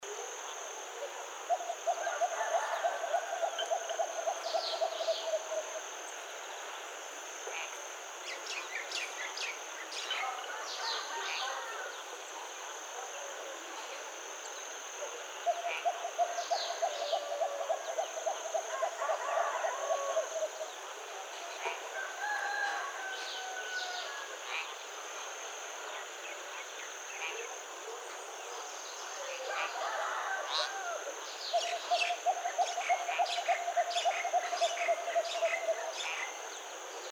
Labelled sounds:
Malagasy Coucal (Centropus toulou)
- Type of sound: song
- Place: Centr'est Hotel, Ranomafana NP, Fianarantsoa Prov., Madagascar
- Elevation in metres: 680
- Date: 2007-11-20 05:00
- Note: The 'bouncing ball' song coming from a rice patty